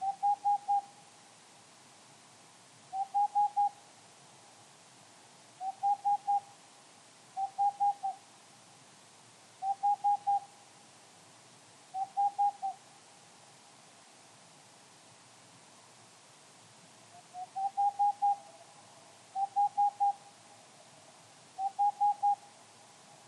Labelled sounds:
Boreal Owl (Aegolius funereus)
- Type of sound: song